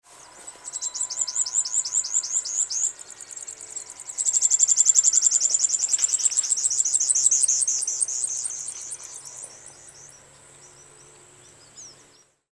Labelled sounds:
Grassland Yellow Finch (Sicalis luteola)
- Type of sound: duet, flight call, song
- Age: adult
- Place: Balboa, Risaralda, Colombia
- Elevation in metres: 900
- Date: 2023-04-12 08:30